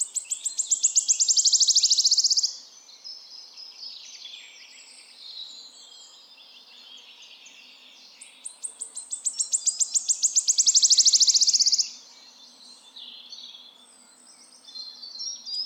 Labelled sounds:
Wood Warbler (Phylloscopus sibilatrix)
- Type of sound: song